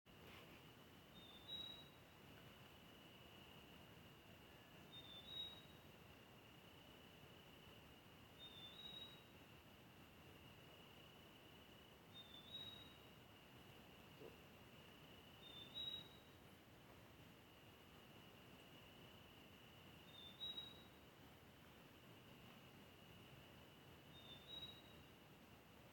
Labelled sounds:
Slaty-backed Nightingale-Thrush (Catharus fuscater)
- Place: Finca El Carajo, Bucaramanga, Colombia
- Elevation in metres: 2200
- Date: 2022-07-02 09:00